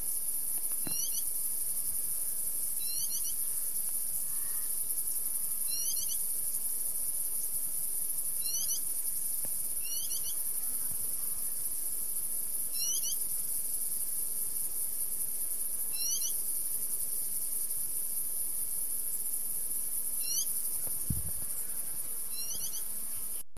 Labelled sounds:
Silvereye (Zosterops lateralis)
- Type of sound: song